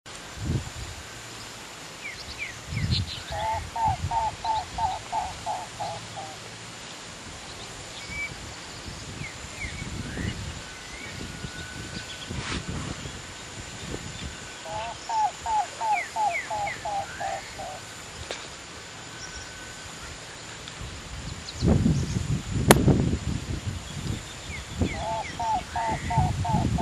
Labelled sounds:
Dark-billed Cuckoo (Coccyzus melacoryphus)
- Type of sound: song
- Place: Bolivia Lomas de Arena, Santa Cruz, Bolivia
- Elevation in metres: 350
- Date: 1992-01-16 12:00